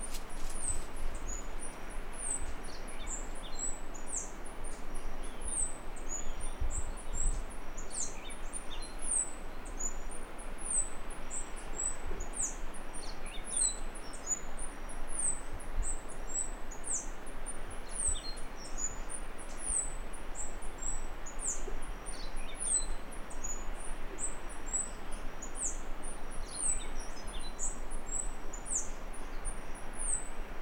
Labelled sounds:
Sierra Nevada Brushfinch (Arremon basilicus)